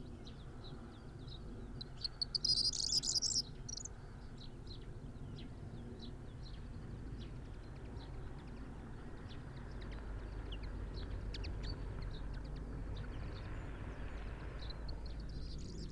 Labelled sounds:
Corn Bunting (Emberiza calandra)
- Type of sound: song